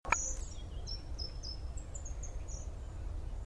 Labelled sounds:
Short-toed Treecreeper (Certhia brachydactyla)
- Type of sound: call
- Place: Praia Fluvial de Adaufe, Braga, Portugal
- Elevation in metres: 30
- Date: 2019-03-12 10:39